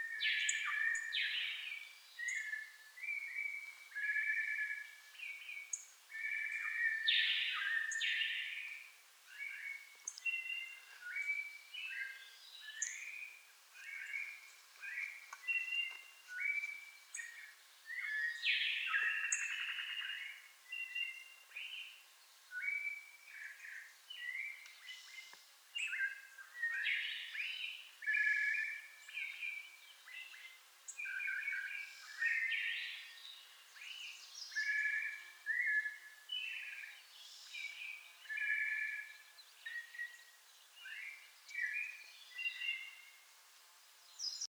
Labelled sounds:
White-throated Thrush (Turdus assimilis)
- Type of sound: song